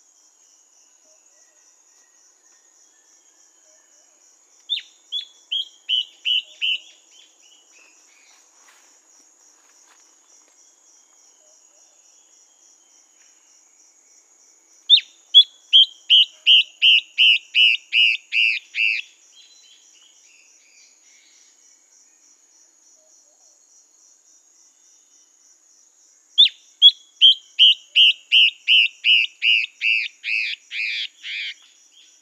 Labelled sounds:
Yellow-browed Antbird (Hypocnemis hypoxantha)
- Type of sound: song